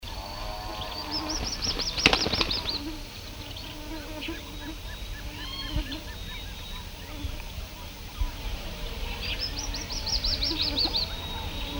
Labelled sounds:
Tropical Gnatcatcher (Polioptila plumbea)
- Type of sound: Call
- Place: Sabana Grande (aprox 20 km al W de la ciudad de Riohacha), Municipio Riohacha, La Guajira, Colombia
- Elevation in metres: 3
- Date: 2000-11-01